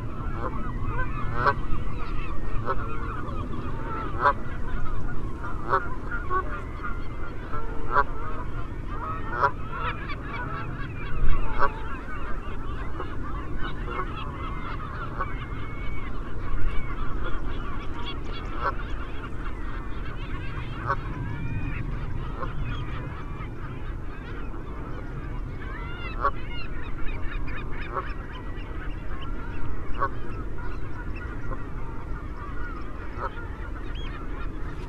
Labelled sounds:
Canada Goose (Branta canadensis)
- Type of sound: call